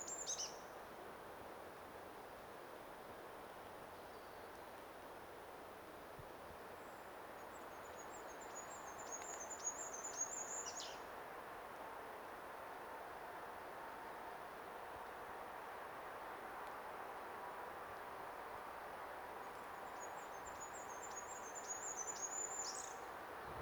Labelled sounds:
Goldcrest (Regulus regulus)